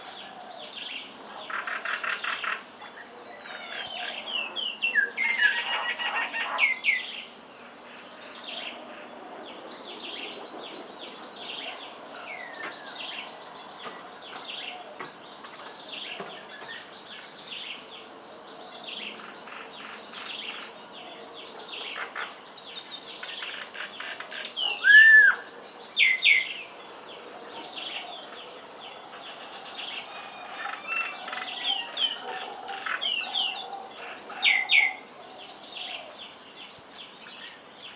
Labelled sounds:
Common Myna (Acridotheres tristis)
- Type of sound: song